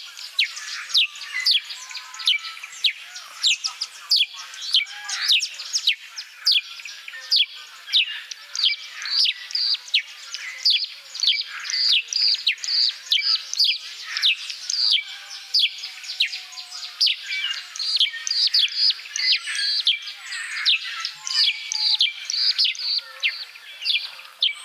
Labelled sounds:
Northern Grey-headed Sparrow (Passer griseus)
- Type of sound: song